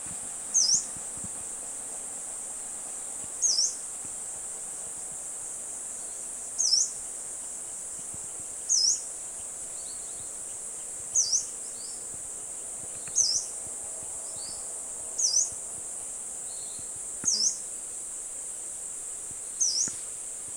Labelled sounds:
Yellow-browed Warbler (Phylloscopus inornatus)
- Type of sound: call
- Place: Chinese Cemetery, Doi Angkhang, Thailand
- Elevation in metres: 1600
- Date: 2014-03-01 08:00